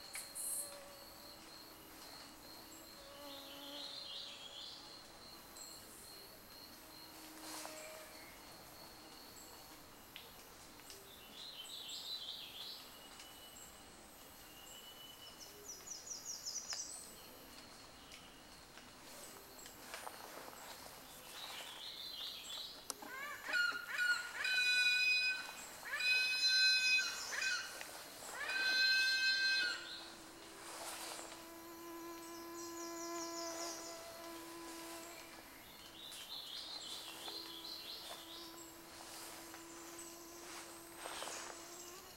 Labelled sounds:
Black-and-chestnut Eagle (Spizaetus isidori)
- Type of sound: call